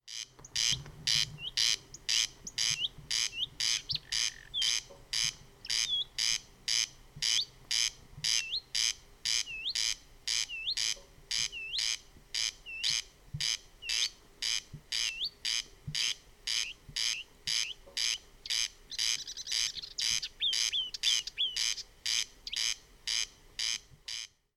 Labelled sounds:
Corn Crake (Crex crex)
- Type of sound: song
- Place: Kinda Municipality, Östergötland County, Sweden
- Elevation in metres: 90
- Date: 2022-06-16 01:00